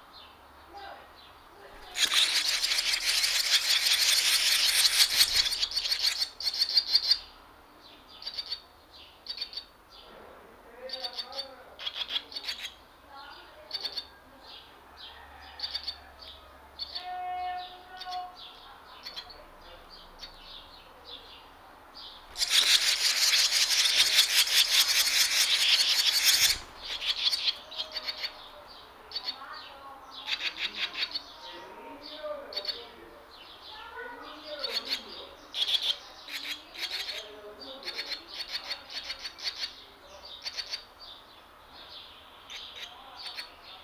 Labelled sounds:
Barn Swallow (Hirundo rustica)
- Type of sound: begging call